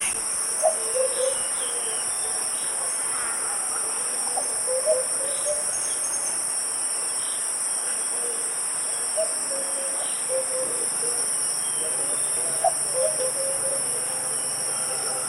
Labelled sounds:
Sunda Cuckoo (Cuculus lepidus)
- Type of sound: song
- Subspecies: lepidus
- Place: Gunung Gede National Park, Java, Indonesia
- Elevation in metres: 1800
- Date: 2014-10-01 11:30